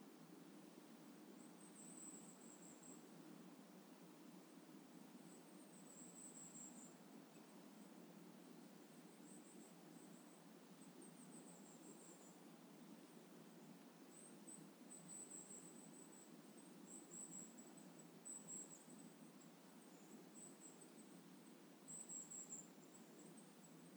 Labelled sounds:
Goldcrest (Regulus regulus)
- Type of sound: call